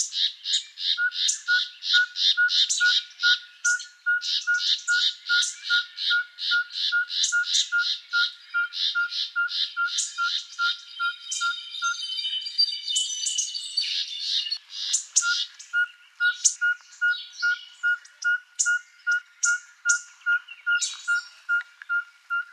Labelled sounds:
Colima Pygmy Owl (Glaucidium palmarum)
- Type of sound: song